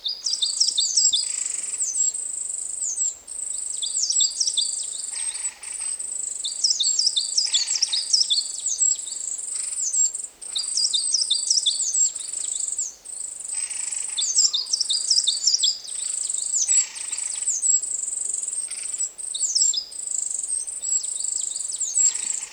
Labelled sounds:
Coal Tit (Periparus ater)